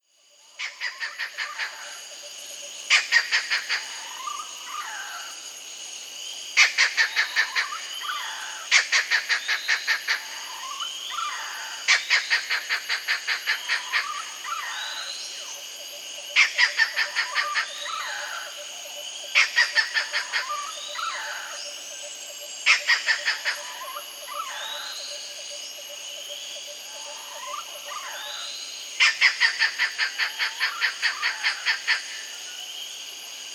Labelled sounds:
Stork-billed Kingfisher (Pelargopsis capensis)
- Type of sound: call
- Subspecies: malaccensis
- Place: Taman Negara National Park, Malaysia
- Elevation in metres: 110
- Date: 1988-03-05 09:00
- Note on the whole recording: Call and other bird (female?) responding